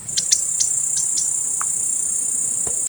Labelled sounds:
Savi's Warbler (Locustella luscinioides)
- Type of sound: bird in hand
- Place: Vaibla Linnujaam (near Vaibla), Viljandi Parish, Viljandi maakond, Estonia
- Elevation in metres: 40
- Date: 2022-08-17 07:00
- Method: field recording, in the hand
- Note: Bird calling after releasing from the hand, flying away